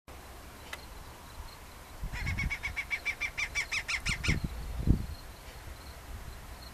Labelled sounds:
Variable Hawk (Geranoaetus polyosoma)
- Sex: female
- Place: Villarino, Buenos Aires, Argentina
- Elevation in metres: 20
- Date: 2016-01-25 16:00